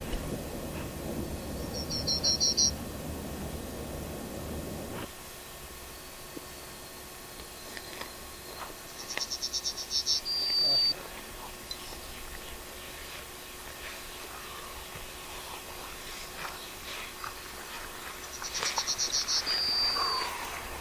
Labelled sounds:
Pine Bunting (Emberiza leucocephalos)
- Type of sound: song
- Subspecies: fronto
- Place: Haixi, Qinghai, China
- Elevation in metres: 3300
- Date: 2014-07-03 08:00